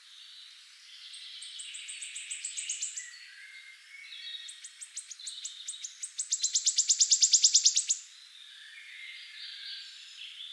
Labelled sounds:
Wood Warbler (Phylloscopus sibilatrix)
- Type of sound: song